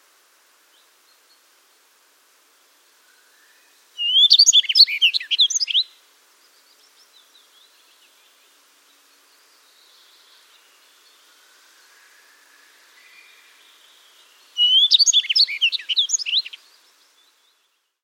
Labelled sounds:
Rustic Bunting (Emberiza rustica)
- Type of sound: song